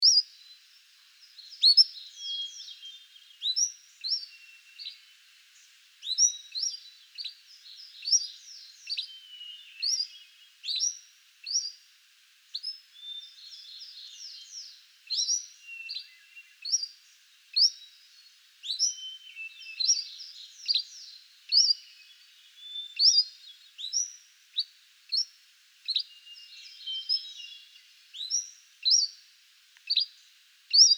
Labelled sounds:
Cordilleran Flycatcher (Empidonax occidentalis)
- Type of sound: call, song
- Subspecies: hellmayri
- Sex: male
- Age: adult
- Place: West Turkey Creek, Chiricahua Mtns, Cochise County, Arizona, United States
- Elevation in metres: 1900
- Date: 2020-07-01 05:25
- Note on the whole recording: song and calls from two birds followed by growling interaction calls after 0:50 coming from birds engaged in aerial chases in the canopy of pines, apparent territorial conflict between males